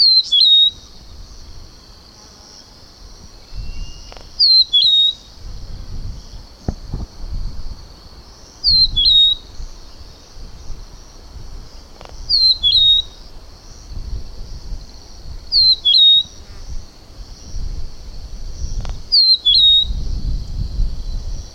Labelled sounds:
Rufous-naped Lark (Mirafra africana)
- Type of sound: call